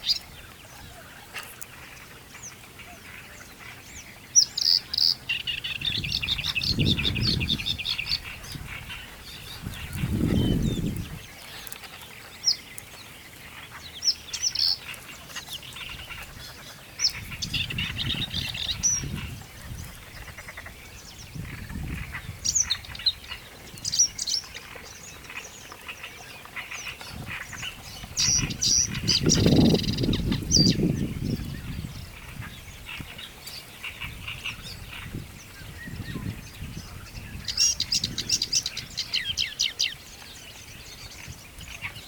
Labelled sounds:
Bluethroat (Luscinia svecica)
- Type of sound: song